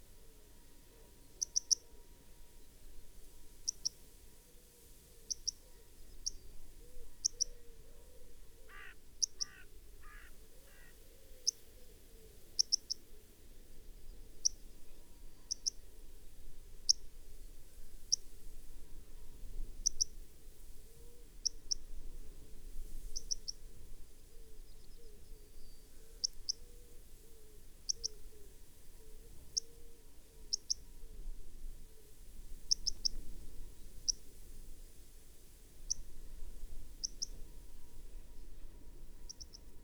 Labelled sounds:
Corn Bunting (Emberiza calandra)
- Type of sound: call